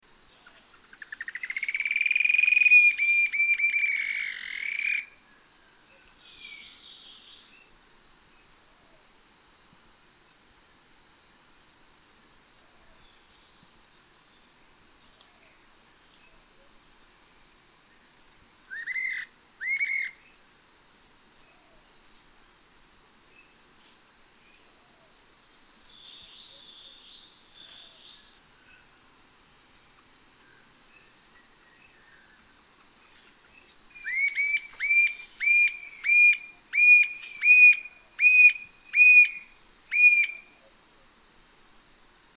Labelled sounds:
Coppery-chested Jacamar (Galbula pastazae)
- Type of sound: song
- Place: Wildsumaco, 5km NW Guagua Sumaco, Napo, Ecuador
- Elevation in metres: 1400
- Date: 2011-01-25 06:20